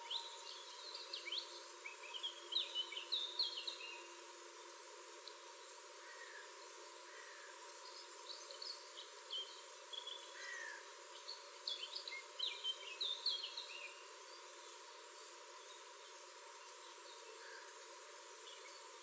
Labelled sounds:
Eurasian Blackcap (Sylvia atricapilla)
- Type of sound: song